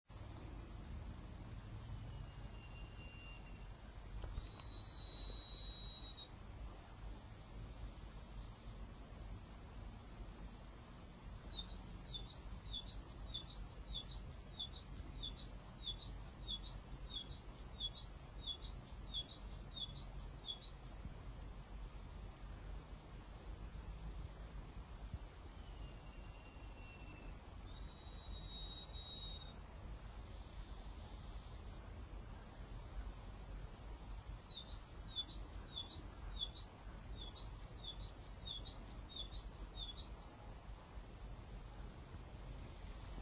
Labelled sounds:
Hume's Bush Warbler (Horornis brunnescens)
- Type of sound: song
- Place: Tiger Hill, West Bengal, India
- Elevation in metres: 2400
- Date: 2015-02-06 07:15